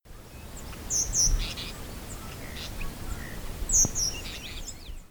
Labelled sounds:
Southern Black Tit (Melaniparus niger)
- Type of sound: call
- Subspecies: xanthostomus
- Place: Masuku Lodge, Choma, Southern, Zambia
- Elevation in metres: 1200
- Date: 2013-03-05 11:45